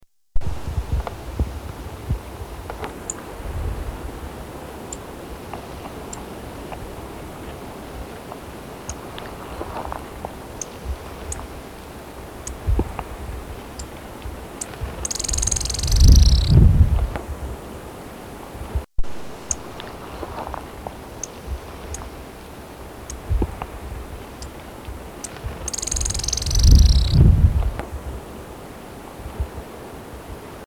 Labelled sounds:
White-browed Tit-Spinetail (Leptasthenura xenothorax)
- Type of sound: call, song
- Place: Mantanay, Cusco, Peru
- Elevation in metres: 3805
- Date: 2003-07-15 10:54